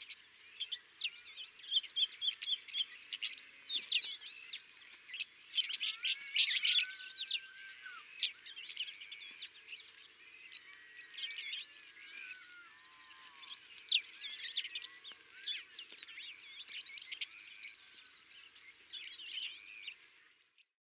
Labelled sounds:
Kenya Sparrow (Passer rufocinctus)
- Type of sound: call